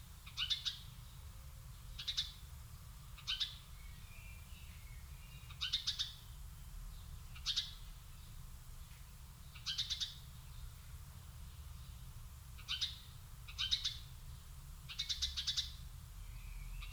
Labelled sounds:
House Sparrow (Passer domesticus)
- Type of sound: call